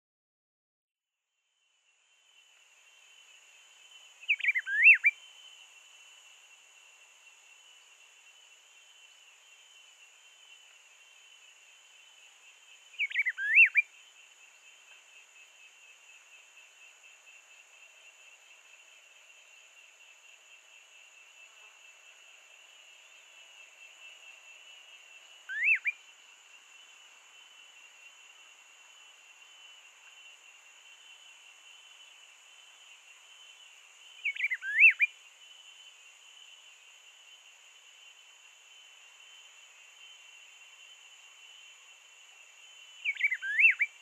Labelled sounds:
Rufous-browed Peppershrike (Cyclarhis gujanensis)
- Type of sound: song
- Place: Reserva Natural la Primavera, Ibagué, Tolima, Colombia
- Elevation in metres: 1100
- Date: 2017-06-09 10:56